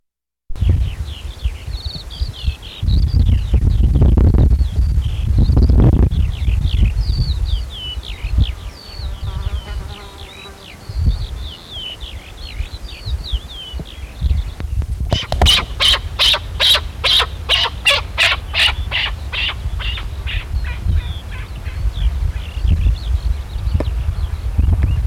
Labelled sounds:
Chukar Partridge (Alectoris chukar)
- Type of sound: call
- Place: Haleakala Crater, Haleakala N. P., Maui, Hawaii, United States
- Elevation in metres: 2500